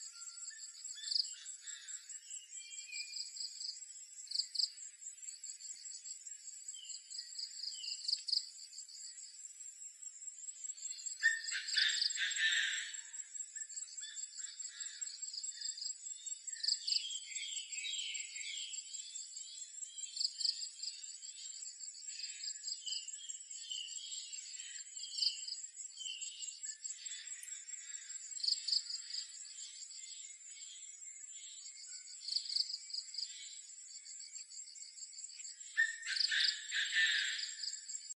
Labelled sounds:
Chinese Francolin (Francolinus pintadeanus)
- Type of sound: song